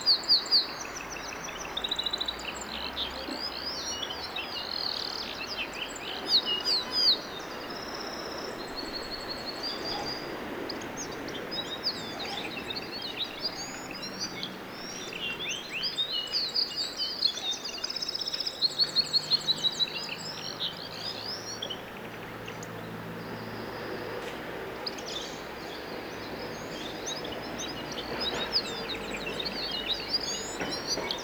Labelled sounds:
Atlantic Canary (Serinus canaria)
- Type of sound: song